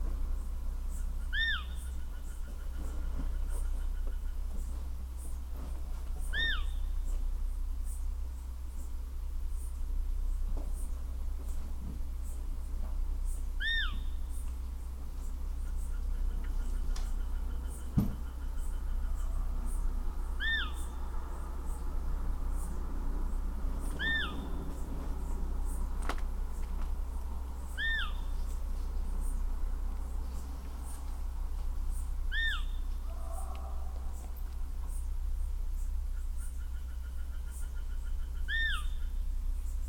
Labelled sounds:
Eurasian Scops Owl (Otus scops)
- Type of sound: alarm call, call
- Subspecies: scops
- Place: Arrondissement de Sartène (near Levie), Corse-du-Sud, Corse, France
- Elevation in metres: 550
- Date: 2022-07-25 23:00